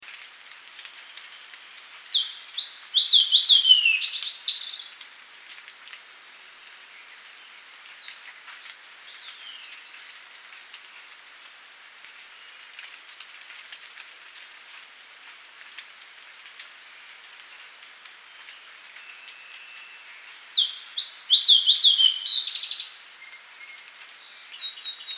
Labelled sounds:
Sooty Fox Sparrow (Passerella unalaschcensis)
- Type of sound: song
- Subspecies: sinuosa
- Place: Lowell Point, Kenai Peninsula, Alaska, United States
- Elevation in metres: 30
- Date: 2015-06-06 04:17